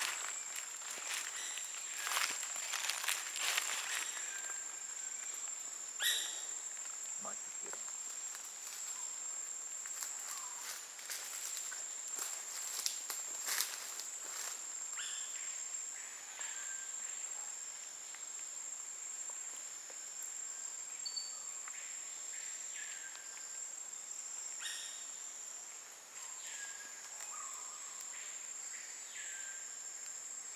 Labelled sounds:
Guianan Red Cotinga (Phoenicircus carnifex)
- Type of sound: call